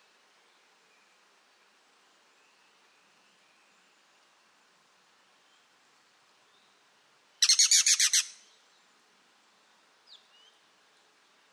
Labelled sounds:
Chestnut-winged Cuckoo (Clamator coromandus)